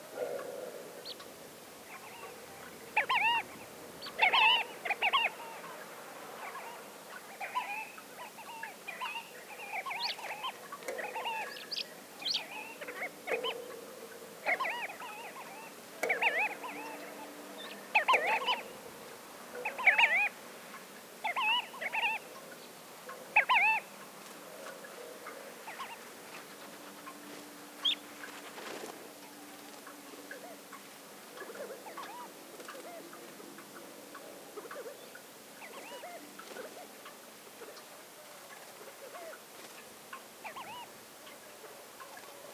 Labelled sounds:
Namaqua Sandgrouse (Pterocles namaqua)
- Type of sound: call